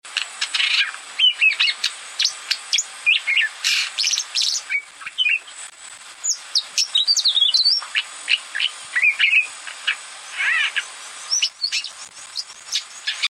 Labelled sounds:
Mocking Cliff Chat (Thamnolaea cinnamomeiventris)
- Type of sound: call
- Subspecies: autochthones
- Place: Kruger NP, South Africa
- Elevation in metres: 300
- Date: 2009-12-26 10:02